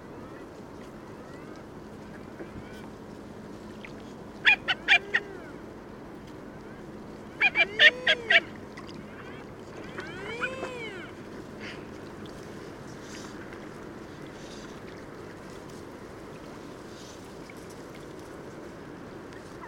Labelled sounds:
Common Pochard (Aythya ferina)